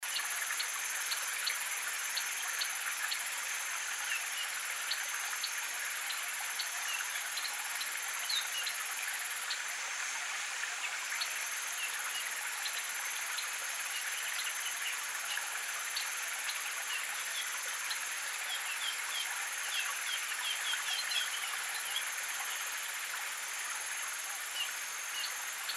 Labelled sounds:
White-bellied Munia (Lonchura leucogastra)
- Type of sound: call
- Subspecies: manueli
- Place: Maragusan (San Mariano) (near Maragusan), Compostela Valley, Davao Region, Philippines
- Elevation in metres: 700
- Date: 2020-02-12 17:55